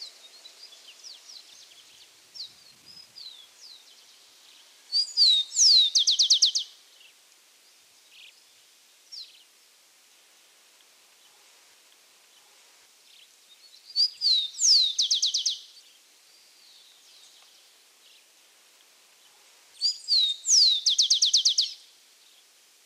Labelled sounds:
Rufous-collared Sparrow (Zonotrichia capensis)
- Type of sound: song